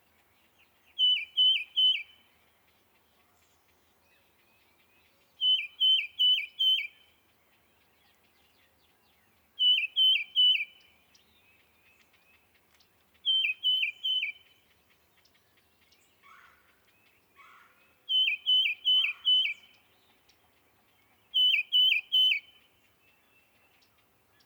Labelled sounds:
Tufted Titmouse (Baeolophus bicolor)